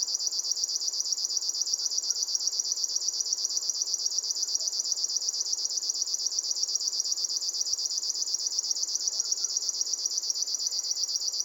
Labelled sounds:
River Warbler (Locustella fluviatilis)
- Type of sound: song